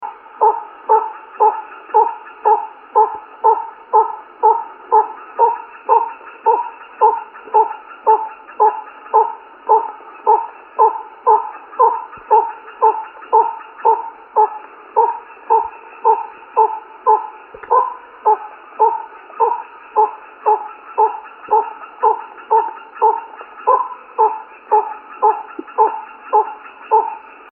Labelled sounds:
Biak Scops Owl (Otus beccarii)
- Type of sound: song
- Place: Biak Island, Indonesia
- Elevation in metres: 30
- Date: 2009-07-21